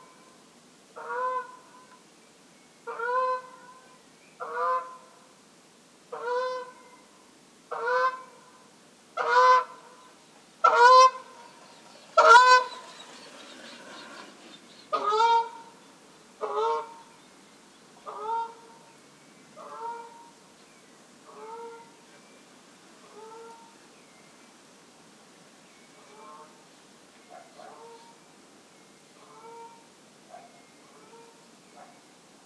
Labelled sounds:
Canada Goose (Branta canadensis)